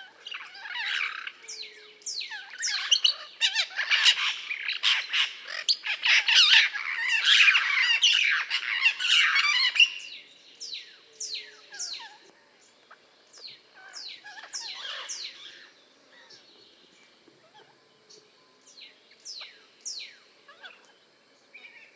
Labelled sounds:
White-fronted Amazon (Amazona albifrons)
- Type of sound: call